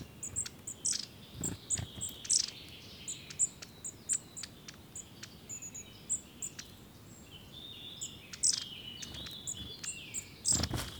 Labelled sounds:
Long-tailed Tit (Aegithalos caudatus)